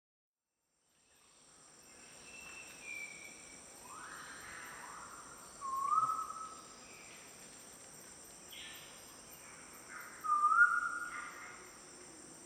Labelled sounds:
Pacific Koel (Eudynamys orientalis)
- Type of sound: song
- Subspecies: rufiventer
- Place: near Malagufuk, Klasow Valley, Sorong, Papua Barat, Indonesia
- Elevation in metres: 100
- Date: 2019-08-17 08:30